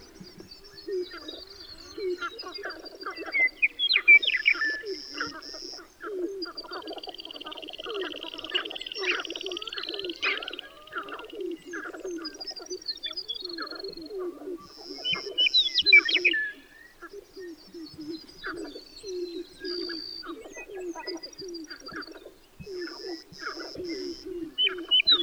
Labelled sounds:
Sharp-tailed Grouse (Tympanuchus phasianellus)
- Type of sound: lek display